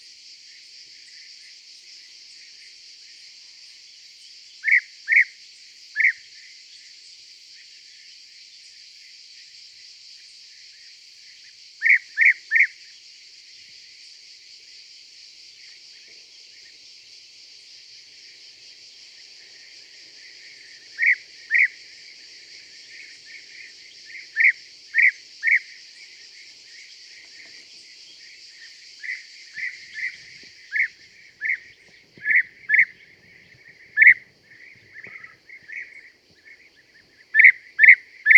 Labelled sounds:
European Bee-eater (Merops apiaster)